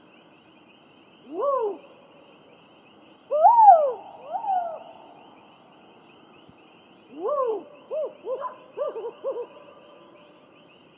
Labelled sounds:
African Wood Owl (Strix woodfordii)